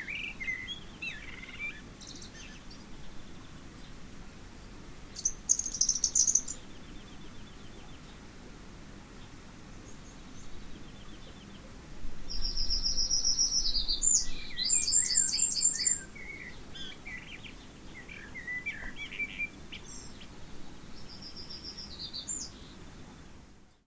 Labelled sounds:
Eurasian Wren (Troglodytes troglodytes)
- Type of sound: call